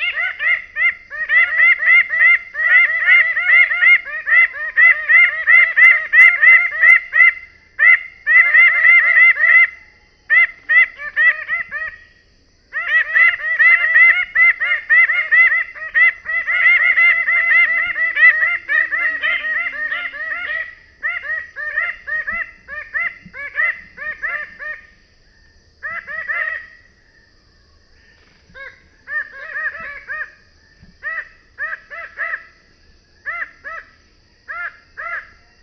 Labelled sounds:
Red Bird-of-paradise (Paradisaea rubra)
- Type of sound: song